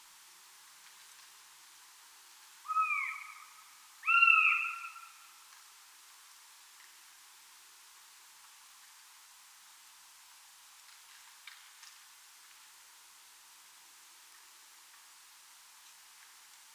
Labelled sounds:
Northern Goshawk (Accipiter gentilis)
- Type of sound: begging call